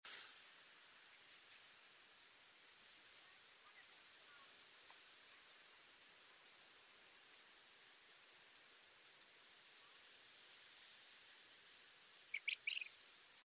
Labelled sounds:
Zitting Cisticola (Cisticola juncidis)
- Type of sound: call
- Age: adult
- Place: North of Chongming Island, Shanghai, China
- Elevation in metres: 0
- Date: 2018-04-19 15:00